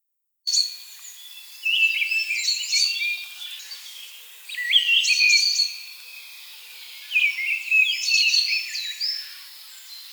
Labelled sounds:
Mistle Thrush (Turdus viscivorus)
- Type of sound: song
- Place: Hagenheimer Wald near Hofstetten, Landsberg /Lech, Oberbayern, Bayern, Germany
- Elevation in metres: 700
- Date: 2016-04-10 07:08
- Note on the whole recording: In 2008 I heard a Mistle Thrush with „endless“ sequences of a very special düdüdü-motive, very loudly and powerful. Look at my first note in XC187615 and the following recordings from XC349567 to XC349591. In the following years soon this motive was introduced into other Mistle Thrushs songs in this wood, often not as clear as in the songs of the Mistle Thrush I heard first, and since 2012 the long düdüdü-sequences of the first years were over. In 2015 the düdüdü-motive completely seemed to be gone. But now in 2016 it was back and to be heard in its old powerful loudlyness in the songs of at least two Mistle Thrushs in the north and south area of the wood. If one of them still is the same individuum as in first time, I can't decide, specially because even in the first years in the course of springtime the long sequences were shortened. I put 24 recordings into xeno-canto to show the development of this extravagant motive over the time of nine seasons